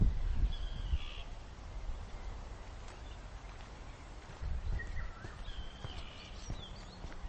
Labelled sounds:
Common Tern (Sterna hirundo)
- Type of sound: call, flight call
- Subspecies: hirundo
- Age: adult
- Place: Gmina Kęty (near Malec), Powiat oświęcimski, Małopolskie, Poland
- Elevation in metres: 260
- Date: 2021-05-11 17:50